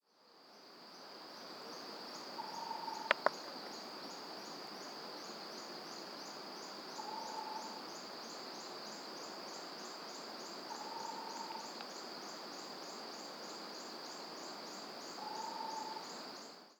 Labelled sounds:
Hodgson's Frogmouth (Batrachostomus hodgsoni)
- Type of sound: call
- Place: Bach Ma, Vietnam
- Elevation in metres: 1000
- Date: 2013-09-13 18:00